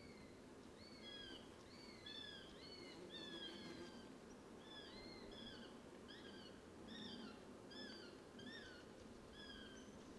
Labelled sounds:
Eurasian Sparrowhawk (Accipiter nisus)
- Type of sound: begging call